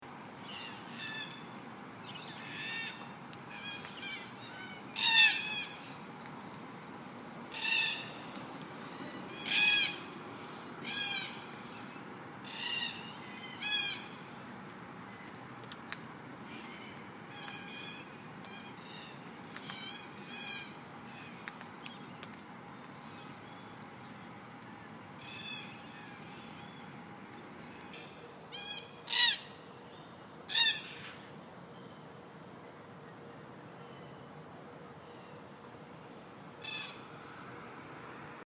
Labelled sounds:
Red-tailed Black Cockatoo (Calyptorhynchus banksii)
- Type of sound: call
- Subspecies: naso
- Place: Discovery Way After Nyarrie Dr (near Murdoch), City of Melville, Western Australia, Australia
- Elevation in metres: 20
- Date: 2016-07-15 17:00
- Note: Contact calls in a large group gathering to roost